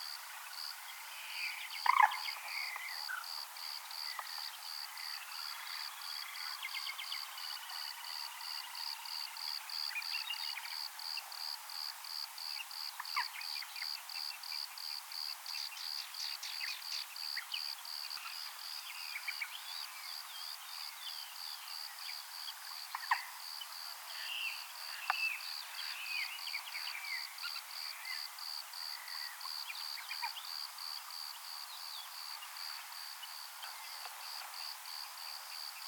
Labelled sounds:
Common Moorhen (Gallinula chloropus)
- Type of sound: call
- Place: Campo de Belchite (near Belchite), Zaragoza, Aragón, Spain
- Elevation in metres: 260
- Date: 2015-04-23 19:00